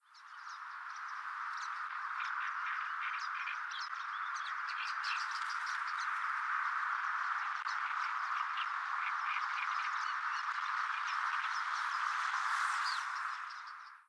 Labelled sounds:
Great Reed Warbler (Acrocephalus arundinaceus)
- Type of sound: song
- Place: Kiambu County, Kenya
- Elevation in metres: 2300
- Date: 2019-02-16 07:30